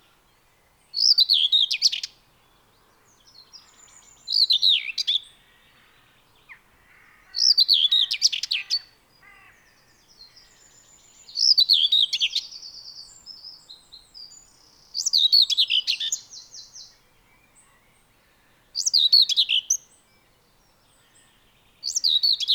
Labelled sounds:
Common Whitethroat (Curruca communis)
- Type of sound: imitation, song, mimicry/imitation
- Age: adult
- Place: Beckford's Tower, Bath, Bath and North East Somerset, England, United Kingdom
- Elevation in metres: 220
- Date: 2020-05-08 06:55
- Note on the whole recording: Singing from a wire. Contains mimicry of a Swallow call at 0:59.75, 1:04.1 and 1:12.3. Recorded on a fine morning with an Olympus Ls12 and Sennheiser ME66. EQ adjusted below 1200 Hz to remove some distant road and light handling noise. I continued recording with XC562345 which is of the same bird. You may find the time references do not accurately point to the actual referred times, as discussed in Forum topic 25398